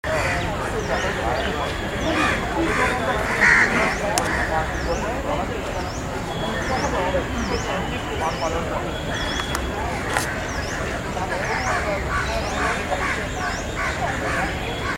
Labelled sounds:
Yellow-browed Warbler (Phylloscopus inornatus)
- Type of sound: call
- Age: adult
- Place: Rabindra Sarobar, Kolkata, West Bengal, India
- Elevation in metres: 10
- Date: 2022-02-02 08:30
- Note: Well-wooded park inside the heart of the city